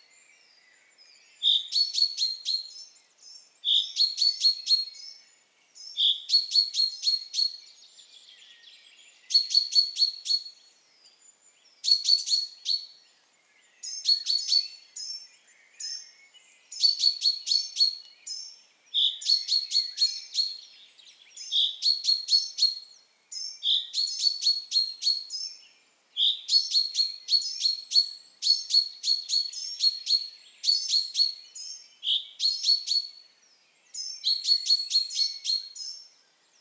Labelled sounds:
Common Chaffinch (Fringilla coelebs)